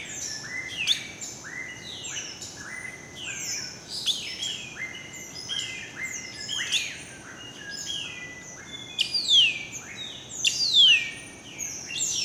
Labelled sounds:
Melodious Blackbird (Dives dives)
- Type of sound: call